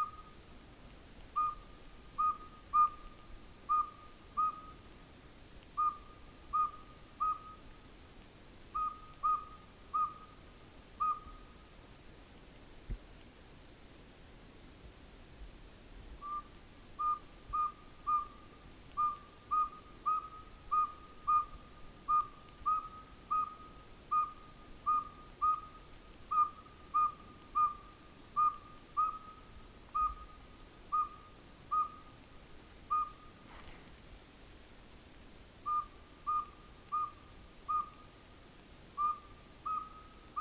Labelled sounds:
Northern Saw-whet Owl (Aegolius acadicus)
- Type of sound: song